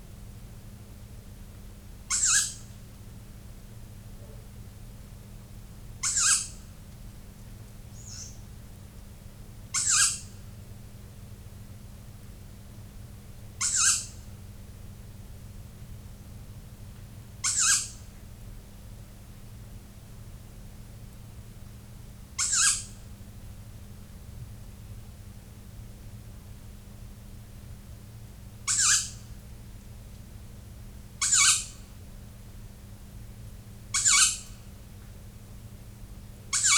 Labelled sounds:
Tawny Owl (Strix aluco)
- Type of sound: begging call